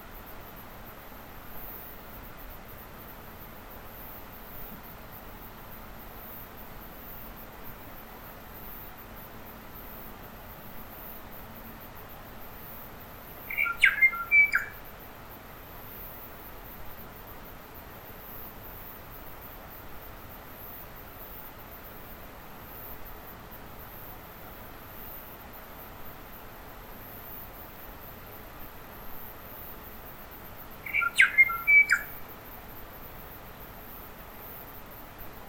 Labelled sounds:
New Zealand Bellbird (Anthornis melanura)
- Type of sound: call